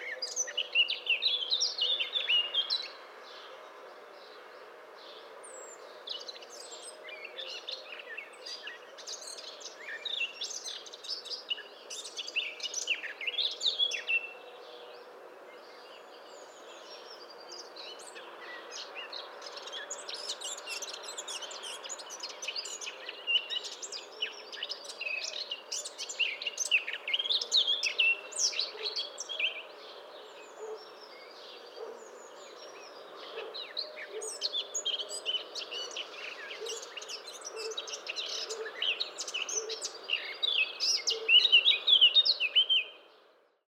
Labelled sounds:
Eurasian Blackcap (Sylvia atricapilla)
- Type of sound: song